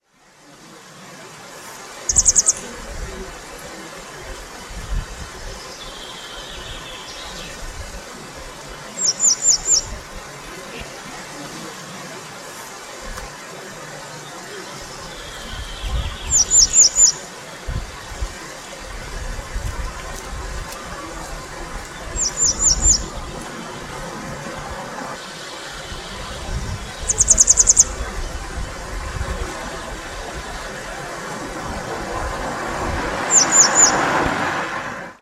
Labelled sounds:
Grey Wagtail (Motacilla cinerea)
- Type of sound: song
- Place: Sokołowsko, wałbrzyski, Lower Silesian Voivodeship, Poland
- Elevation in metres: 550
- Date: 2013-05-25 10:30